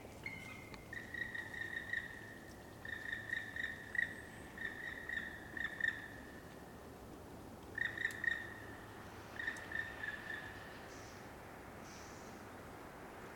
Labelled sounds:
Black Woodpecker (Dryocopus martius)
- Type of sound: flight call
- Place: Gmina Rydzyna (near Kąkolewo), leszczyński, Greater Poland Voivodeship, Poland
- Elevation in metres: 130
- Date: 2021-11-11 08:16
- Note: Coniferous forest. Recorder Zoom H5 + MKE 600. No edit